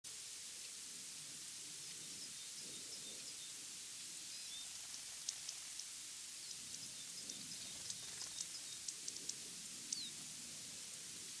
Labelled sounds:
Corn Bunting (Emberiza calandra)
- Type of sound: flight call
- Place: cortijo los quejigares, sierra de las nieves, málaga, andalucía, Spain
- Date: 2015-12-26
- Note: Grabación realizada en un quejigal-pinsapar de media montaña con bastantes especies fruticosas como majuelo, rosal silvestre o muérdago que parasita intensamente los árboles y arbustos de la zona. Este año se han dado unas circunstancias especiales que han propiciado la observación, fotografía y grabación de invernantes relativamente escasas, ya que por un lado se ha producido una irrupción generalizada de varias especies a causa de la escasez de comida en los lugares donde normalmente invernan, y por otro hemos sufrido una fuerte sequía otoñal que ha obligado a las aves a concentrarse cerca de los puntos de agua